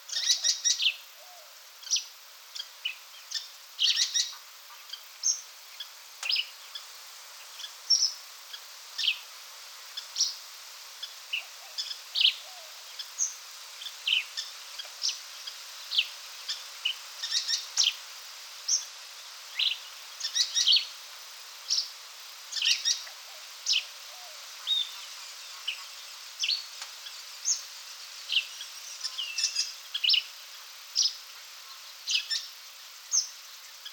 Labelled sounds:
Yellow-green Vireo (Vireo flavoviridis)
- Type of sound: song